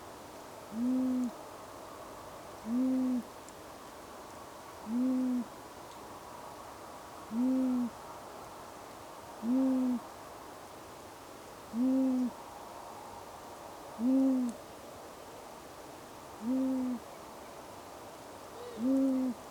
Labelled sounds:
Long-eared Owl (Asio otus)
- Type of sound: song
- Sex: male
- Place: Chassey, Côte-d'Or, Bourgogne-Franche-Comté, France
- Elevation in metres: 340
- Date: 2023-04-10 04:47